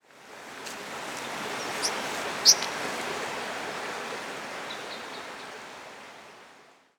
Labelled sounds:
White-throated Dipper (Cinclus cinclus)
- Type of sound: call
- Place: Vartiokylänlahti, Helsinki, Uusimaa, Finland
- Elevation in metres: 0
- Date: 2022-10-27 12:40